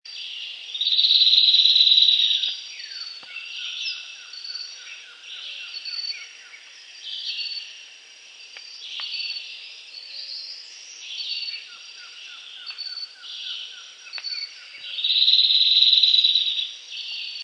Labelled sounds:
Scalloped Antbird (Myrmoderus ruficauda)
- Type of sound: song
- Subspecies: soror
- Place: Reserva Biológica de Saltinho, Tamandaré, Pernambuco, Brazil
- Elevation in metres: 140
- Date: 2006-02-18 07:12